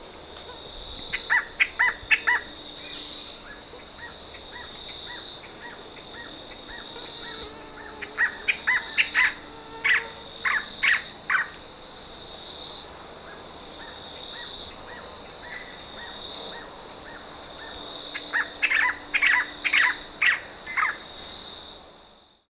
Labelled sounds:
Rio Branco Antbird (Cercomacra carbonaria)